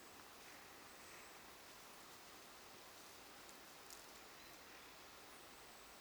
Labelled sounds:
Spotted Nutcracker (Nucifraga caryocatactes)
- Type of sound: call, flight call
- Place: Hov, Uppsala, Uppsala län, Sweden
- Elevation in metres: 30
- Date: 2020-08-19 10:37
- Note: Listening live my first thought was a duck? No certainly not a SN came flying over the mic ! Similar XC637395